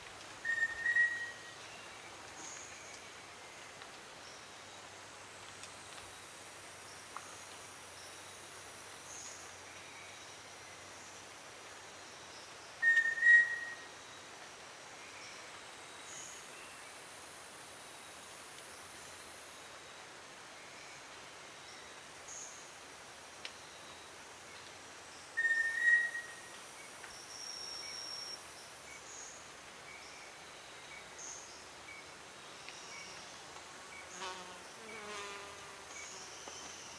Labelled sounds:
Rufous-breasted Antthrush (Formicarius rufipectus)
- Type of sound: song
- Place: Barbacoas, RN El Pangan, Narino, Colombia
- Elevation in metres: 1000
- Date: 2004-08-17